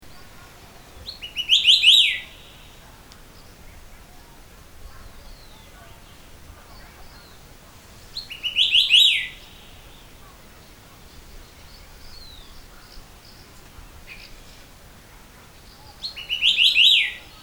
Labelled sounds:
White-eared Sibia (Heterophasia auricularis)
- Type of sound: song
- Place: No.198, Renhe Rd., Ren’ai Township, Nantou County, Taiwan
- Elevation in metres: 1875
- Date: 2011-06-04 14:51